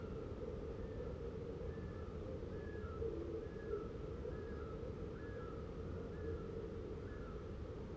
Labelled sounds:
Great Spotted Cuckoo (Clamator glandarius)
- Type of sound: nocturnal flight call
- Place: Llanos de Albacete (near Albacete), Albacete, Castilla-La Mancha, Spain
- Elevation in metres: 700
- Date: 2020-05-06 01:00